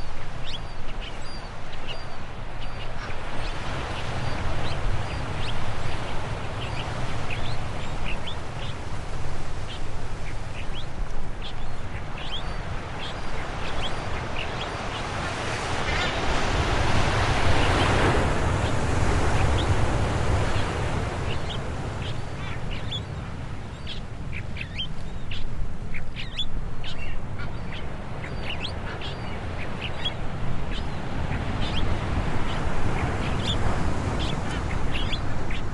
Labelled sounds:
Espanola Mockingbird (Mimus macdonaldi)
- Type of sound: song